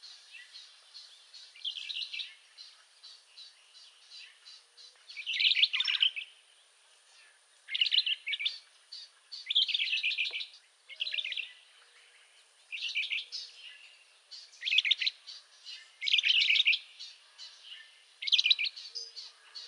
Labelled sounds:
Crissal Thrasher (Toxostoma crissale)
- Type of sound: call